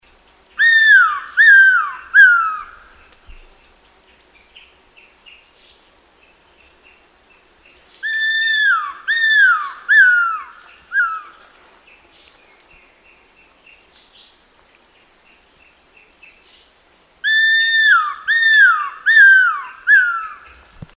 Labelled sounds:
Cuckoo Roller (Leptosomus discolor)
- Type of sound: song
- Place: Mananara Lodge, Anjozorobe, Madagascar
- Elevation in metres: 1300
- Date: 2013-12-15 08:30